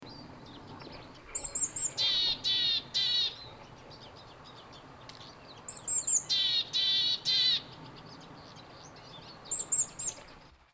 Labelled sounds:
Willow Tit (Poecile montanus)
- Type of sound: call
- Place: Gmina Lipowiec Kościelny, mławski, mazowieckie, Poland
- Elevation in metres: 160
- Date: 2014-03-12 10:00